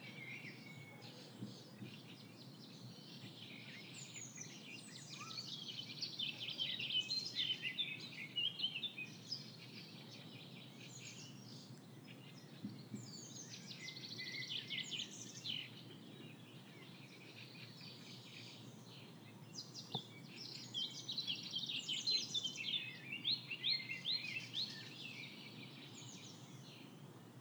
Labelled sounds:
Eurasian Blackcap (Sylvia atricapilla)